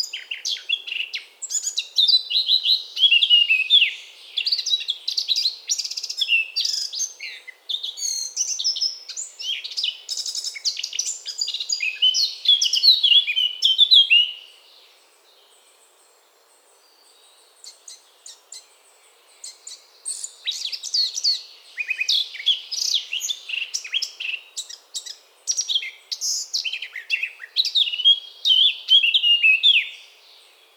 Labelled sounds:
Eurasian Blackcap (Sylvia atricapilla)
- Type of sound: song